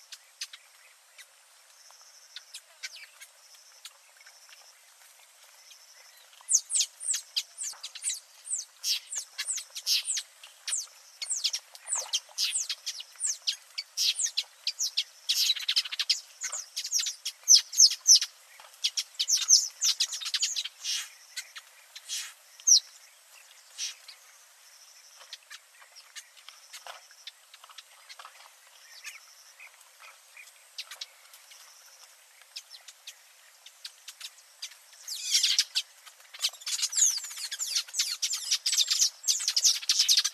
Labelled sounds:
Black-headed Weaver (Ploceus melanocephalus)